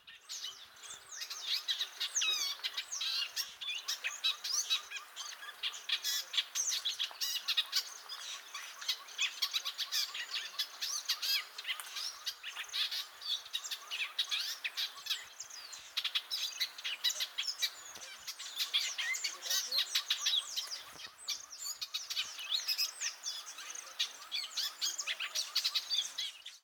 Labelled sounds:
Western Olivaceous Warbler (Iduna opaca)
- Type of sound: song
- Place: Djoudj NP (Gainthe et Khar), Saint-Louis, Senegal
- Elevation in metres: 10
- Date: 2019-11-02 13:30